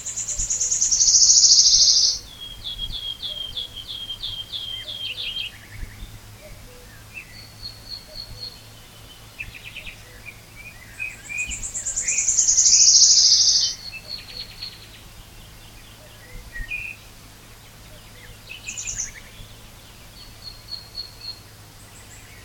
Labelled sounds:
Wood Warbler (Phylloscopus sibilatrix)
- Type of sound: song